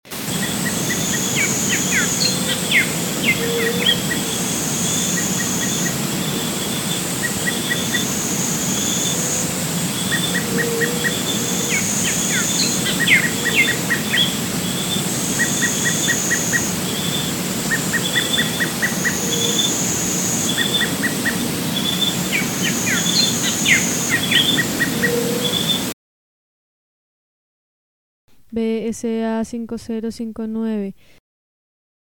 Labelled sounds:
Northern White-fringed Antwren (Formicivora intermedia)
- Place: Isla de Tierra Bomba, Colombia
- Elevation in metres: 100
- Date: 1996-01-08